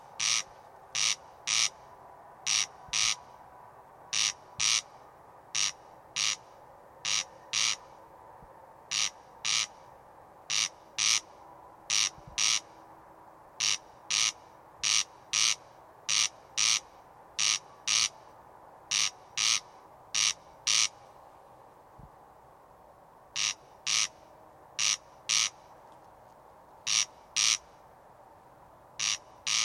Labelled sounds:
Corn Crake (Crex crex)
- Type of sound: song
- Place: Berlin, Berlin, Germany
- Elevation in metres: 70
- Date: 2014-06-10 00:00